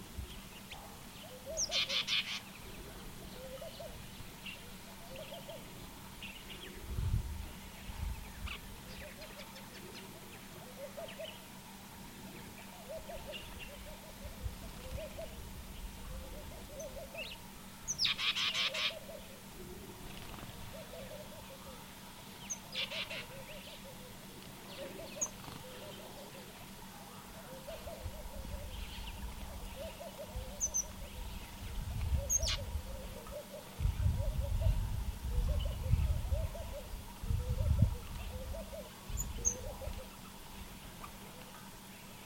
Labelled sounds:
Grey Tit (Melaniparus afer)
- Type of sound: call
- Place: Aberdeen Plain, Western District, Eastern Cape, South Africa
- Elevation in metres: 480
- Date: 2016-06-05 09:00